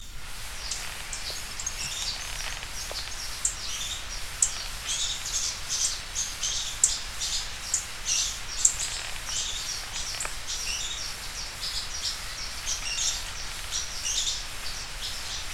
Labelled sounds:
Serra do Mar Tyrannulet (Phylloscartes difficilis)